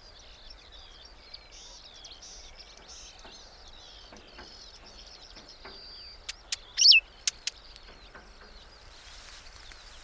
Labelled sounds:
Blyth's Reed Warbler (Acrocephalus dumetorum)
- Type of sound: song